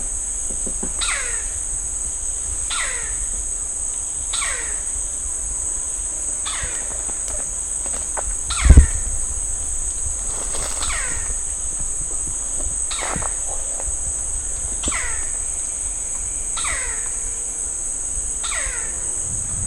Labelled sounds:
Red-necked Woodpecker (Campephilus rubricollis)
- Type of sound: song
- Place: Novo Airão, Amazonas, Brazil
- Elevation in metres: 70
- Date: 2017-10-13 07:30